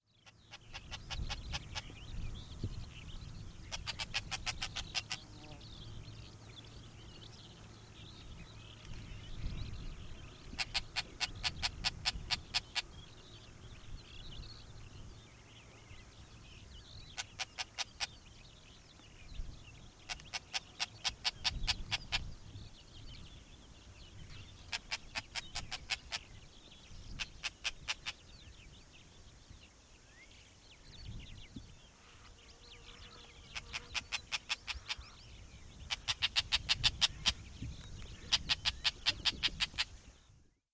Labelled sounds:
Lesser Grey Shrike (Lanius minor)
- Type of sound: call
- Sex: male
- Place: Jambıl awdanı, Almatı oblısı, Kazakhstan
- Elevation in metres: 700
- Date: 2017-06-30 09:30
- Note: Adult bird, very close with several recently fledged juveniles in isolated tree on steppe